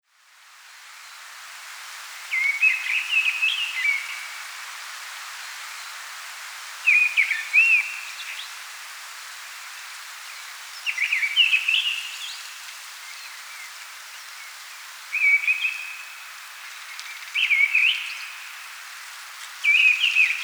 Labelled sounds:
Mistle Thrush (Turdus viscivorus)
- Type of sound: song
- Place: Naturpark Stromberg-Heuchelberg, Baden-Württemberg, Germany
- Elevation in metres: 360
- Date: 2015-03-02
- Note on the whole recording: Windy with stronger gusts. Afternoon. A patch of large Fir trees in mixed forest